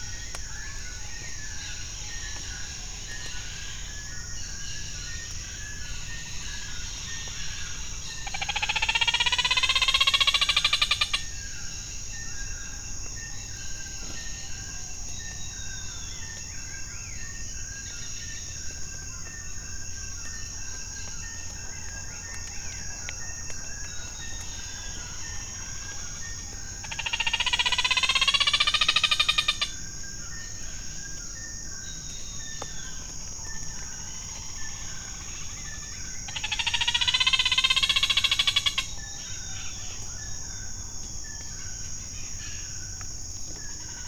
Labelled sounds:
Peruvian Recurvebill (Syndactyla ucayalae)
- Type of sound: song